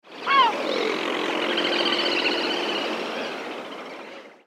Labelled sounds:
Maccoa Duck (Oxyura maccoa)
- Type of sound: call
- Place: Langebaan Country Estate, Western Cape, South Africa
- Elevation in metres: 10
- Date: 2017-10-02 07:00
- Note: Strange nasal growling sound from a male displaying